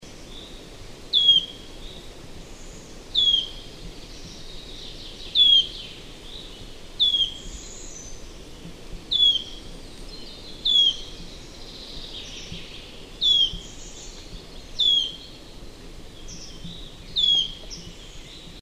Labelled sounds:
Wood Warbler (Phylloscopus sibilatrix)
- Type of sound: call
- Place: Viggianello, Potenza, Basilicata, Italy
- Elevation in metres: 1600
- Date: 2015-06-25 11:00